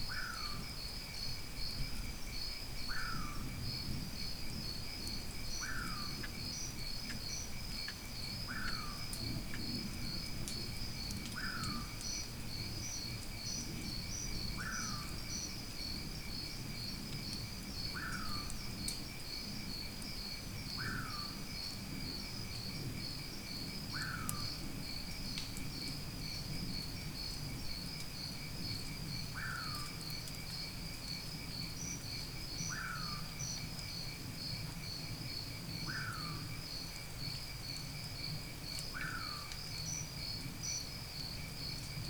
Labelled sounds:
Ocellated Poorwill (Nyctiphrynus ocellatus)
- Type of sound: song